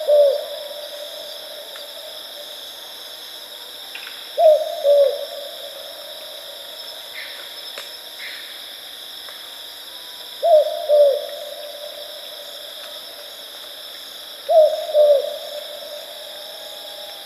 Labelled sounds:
Australian Boobook (Ninox boobook)
- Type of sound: song